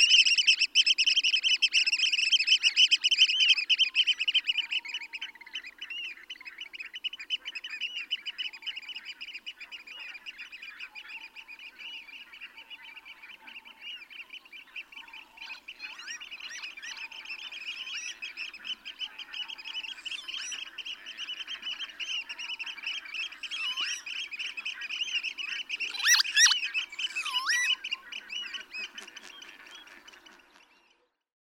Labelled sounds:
Eurasian Oystercatcher (Haematopus ostralegus)